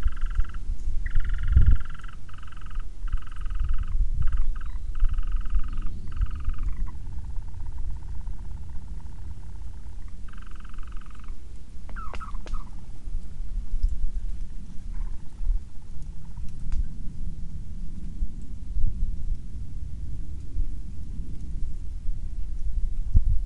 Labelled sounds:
European Nightjar (Caprimulgus europaeus)